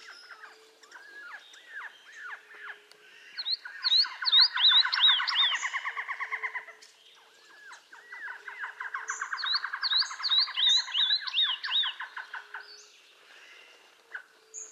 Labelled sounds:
Red-breasted Chat (Granatellus venustus)
- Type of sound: song